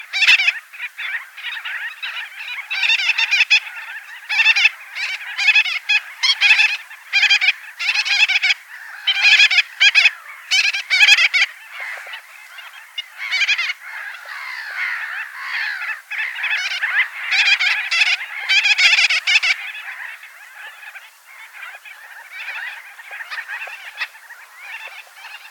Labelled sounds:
Gull-billed Tern (Gelochelidon nilotica)
- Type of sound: flight call
- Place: Lansargues, Hérault, Occitanie, France
- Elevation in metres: 0
- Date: 2017-04-18 20:30